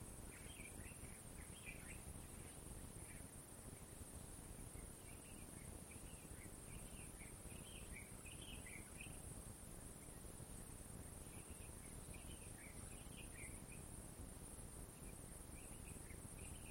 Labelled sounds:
White-browed Robin-Chat (Cossypha heuglini)
- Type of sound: song